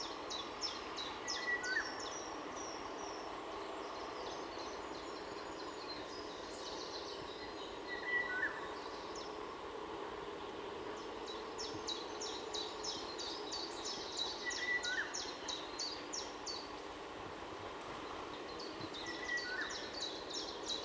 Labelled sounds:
Eurasian Golden Oriole (Oriolus oriolus)
- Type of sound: song
- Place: Sougéal, Ille-et-Vilaine, Bretagne, France
- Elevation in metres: 0
- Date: 2022-05-03 17:00